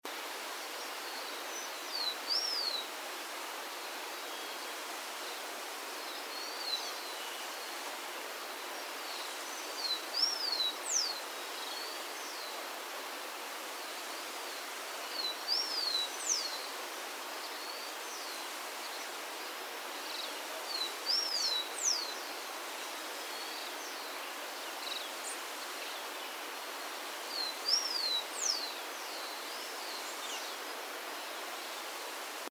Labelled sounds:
Rufous-collared Sparrow (Zonotrichia capensis)
- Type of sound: song
- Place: Trogon Lodge, W Cerro de la Muerte, San Jose Prov., Costa Rica
- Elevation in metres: 2475
- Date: 2001-03-22 05:30
- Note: Natural song from top of tree by building in lodge clearing